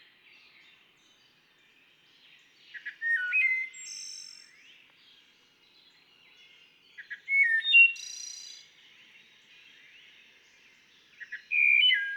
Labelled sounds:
Wood Thrush (Hylocichla mustelina)
- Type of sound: dawn song